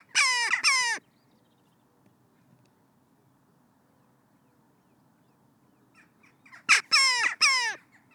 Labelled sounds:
Western Jackdaw (Coloeus monedula)
- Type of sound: call
- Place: near Hessay, York, England, United Kingdom
- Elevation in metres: 20
- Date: 2021-03-22 07:30